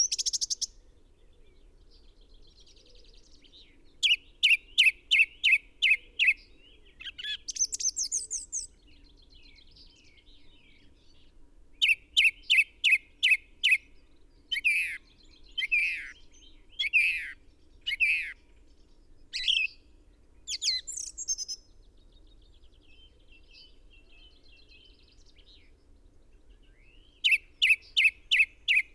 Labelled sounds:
Song Thrush (Turdus philomelos)
- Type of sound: song